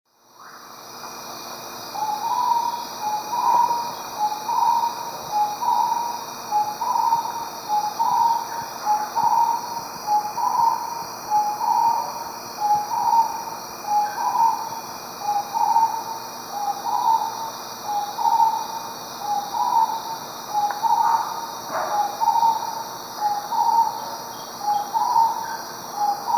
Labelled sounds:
Starred Wood Quail (Odontophorus stellatus)
- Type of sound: song
- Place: Loreto: 'Pauya Camp 4', ca. 85 km SE of Juanjui, Peru
- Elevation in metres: 1100